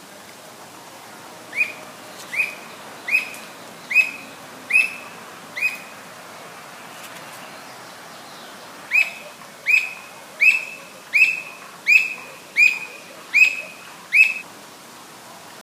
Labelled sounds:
Squirrel Cuckoo (Piaya cayana)
- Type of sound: song